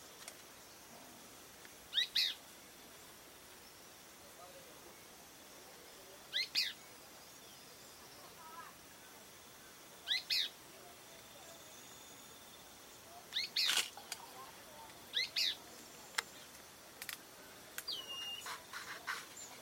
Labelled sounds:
Pale-breasted Spinetail (Synallaxis albescens)
- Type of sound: song